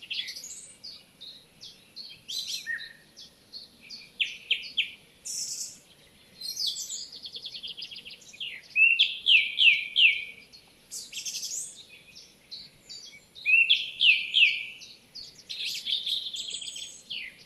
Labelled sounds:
Song Thrush (Turdus philomelos)
- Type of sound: song